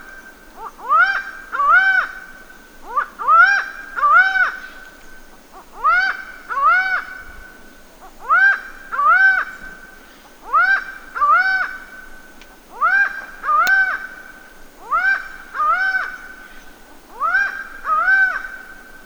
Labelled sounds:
Laughing Falcon (Herpetotheres cachinnans)
- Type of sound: canto